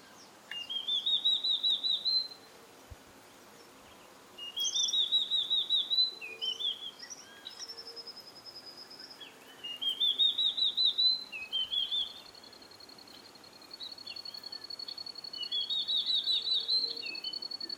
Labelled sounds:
Masked Gnatcatcher (Polioptila dumicola)
- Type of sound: song
- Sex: male
- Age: adult
- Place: Parque Estadual Altamiro de Moura Pacheco, Goianápolis, Goiás, Brazil
- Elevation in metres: 800
- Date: 2022-08-13 8:49